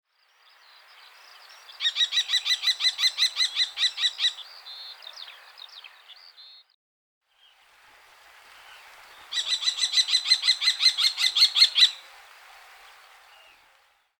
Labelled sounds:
Common Kestrel (Falco tinnunculus)
- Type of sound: alarm call, flight call
- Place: Gmina Lipowiec Kościelny (near Turza Wielka), Mława County, Masovian Voivodeship, Poland
- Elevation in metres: 120
- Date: 2014-06-02 11:30
- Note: Habitat: a group of poplar among the meadows